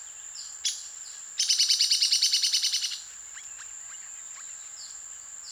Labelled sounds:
Ladder-backed Woodpecker (Dryobates scalaris)
- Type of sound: call
- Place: Boca del Río, Boca del Río, Veracruz, Mexico
- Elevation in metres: 0
- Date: 2023-07-14 07:48